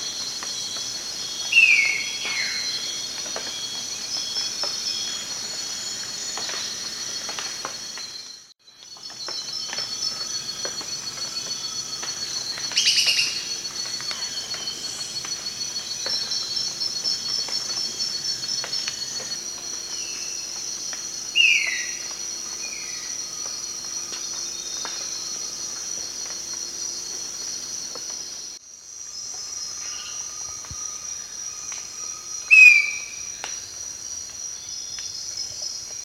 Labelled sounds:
Tschudi's Woodcreeper (Xiphorhynchus chunchotambo)
- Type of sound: call